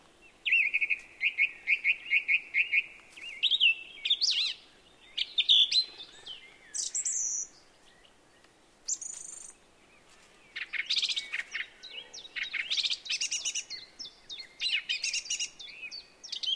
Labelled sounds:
Song Thrush (Turdus philomelos)
- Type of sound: song
- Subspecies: philomelos
- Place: Gmina Narewka (near Eliaszuki), hajnowski, podlaskie, Poland
- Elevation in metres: 160
- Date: 2019-05-04 18:30